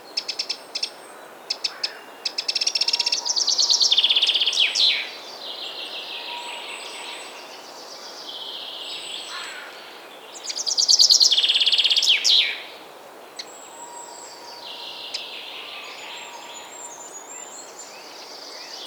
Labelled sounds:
Eurasian Wren (Troglodytes troglodytes)